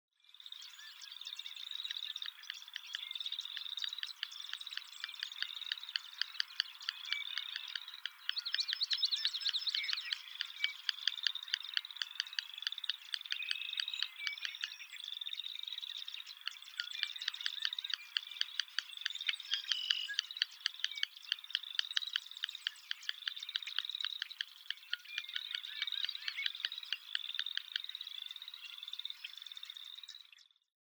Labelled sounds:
Yellow Rail (Coturnicops noveboracensis)
- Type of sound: song
- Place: Felton Prairie, Felton, Minnesota, United States
- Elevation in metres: 280
- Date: 2011-05-29 18:28